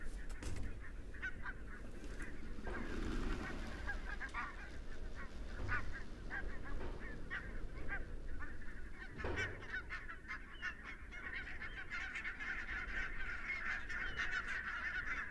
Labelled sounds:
Barnacle Goose (Branta leucopsis)
- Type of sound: call, flight call
- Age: adult
- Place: Caerlaverock WWT, Dumfriesshire, Scotland, United Kingdom
- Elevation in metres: 10
- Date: 2022-01-31 09:16
- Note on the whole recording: Barnacle geese call ... dpa 4060s in parabolic to MixPre3 ... not edited ... background noise ... flock recorded from inside Saltcot merse observatory hide